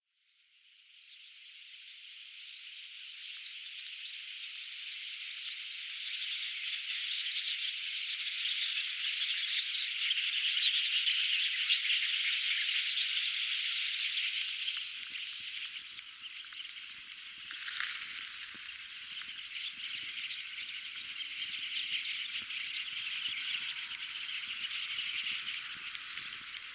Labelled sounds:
Purple Sandpiper (Calidris maritima)
- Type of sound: call, flight call
- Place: Tromsø, Tromsø, Troms, Norway
- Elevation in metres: 1
- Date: 2013-12-01 11:30
- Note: Flock of 2000+ birds roosting on snow-covered pier in Tromsø, wind and snow-storm made the birds quite jumpy and noisy during high-tide roost